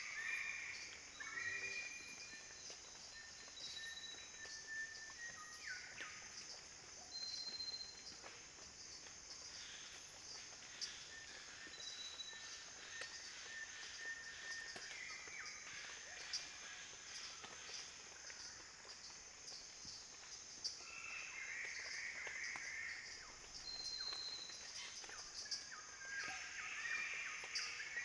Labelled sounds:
Standardwing (Semioptera wallacii)
- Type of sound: song